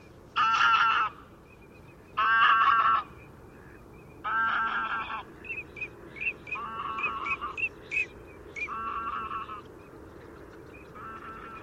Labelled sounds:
Greylag Goose (Anser anser)